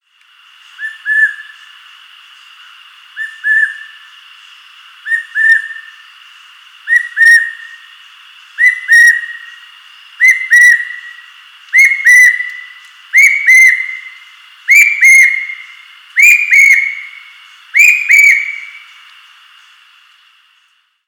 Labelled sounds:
Dark Hawk-Cuckoo (Hierococcyx bocki)
- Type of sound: song
- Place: Kutapanjang, Kabupaten Gayo Lues, Aceh, Indonesia
- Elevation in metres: 1900
- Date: 2017-04-21 13:01